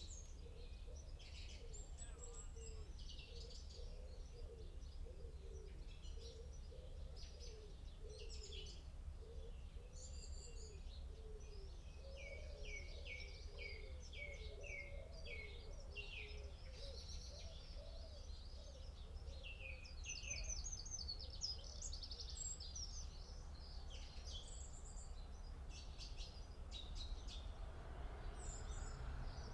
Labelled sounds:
Dunnock (Prunella modularis)
- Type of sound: song